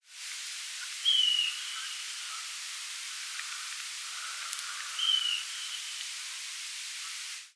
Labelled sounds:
European Golden Plover (Pluvialis apricaria)
- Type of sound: call
- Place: Offenbach (near Langen), Darmstadt, Hessen, Germany
- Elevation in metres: 100
- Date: 2022-09-22 21:00